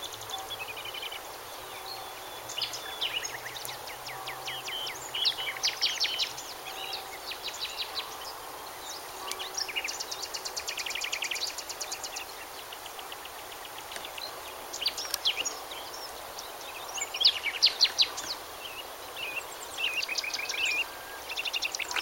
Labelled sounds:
Common Nightingale (Luscinia megarhynchos)